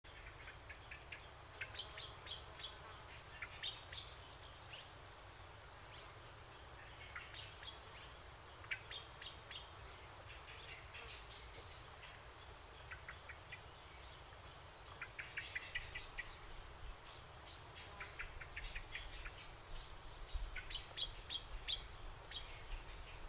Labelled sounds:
Common Blackbird (Turdus merula)
- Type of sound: call
- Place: santa maría de trasierra, río guadiato, córdoba, andalucía, Spain
- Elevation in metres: 320
- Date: 2017-06-08
- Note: Llamada característica de antes del anochecer. Grabado en bosque mediterráneo umbrío con mezcla de pinos y quercíneas cerca de un gran cortado rocoso